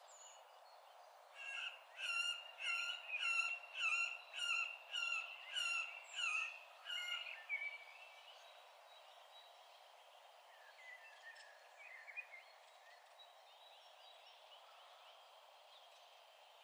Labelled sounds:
Middle Spotted Woodpecker (Dendrocoptes medius)
- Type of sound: song
- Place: Königs Wusterhausen, Tiergarten (near Königs Wusterhausen), Brandenburg, Germany
- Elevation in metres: 40
- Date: 2020-03-21 06:44